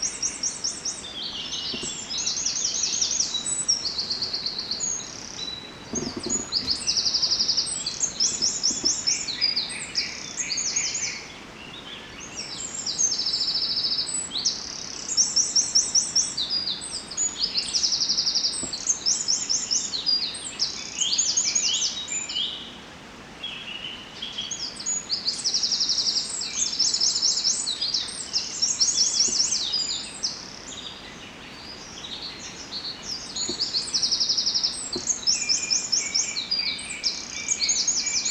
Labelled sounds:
Eurasian Wren (Troglodytes troglodytes)
- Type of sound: song